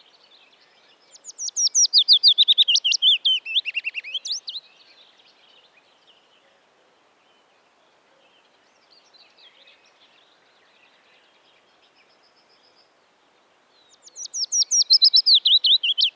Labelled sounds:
Willow Warbler (Phylloscopus trochilus)
- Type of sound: song